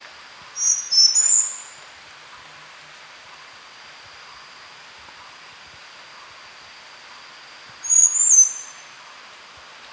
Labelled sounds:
Rufous-chested Flycatcher (Ficedula dumetoria)
- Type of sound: song
- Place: Way Titias, Bukit Barisan Selatan NP, Lampung, Sumatra, Indonesia
- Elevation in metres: 1000
- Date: 2009-09-06